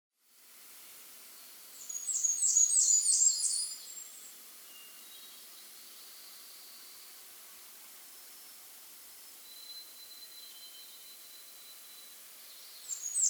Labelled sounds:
Blackburnian Warbler (Setophaga fusca)
- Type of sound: song
- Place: Moose Bog, Essex County, Vermont, United States
- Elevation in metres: 360
- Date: 2012-06-01 09:10